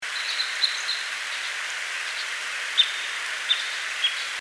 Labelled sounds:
Parrot Crossbill (Loxia pytyopsittacus)
- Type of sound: flight call
- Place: Kallmossberget, Sweden
- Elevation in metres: 170
- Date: 2020-02-02 07:46